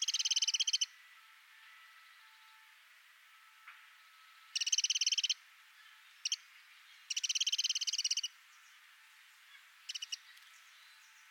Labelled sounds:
Eurasian Wren (Troglodytes troglodytes)
- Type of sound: call